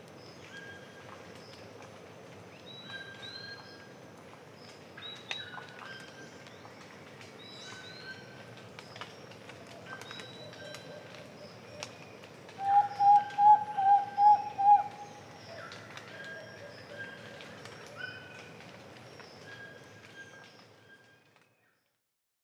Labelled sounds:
Snethlage's Antpitta (Hylopezus paraensis)
- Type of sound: song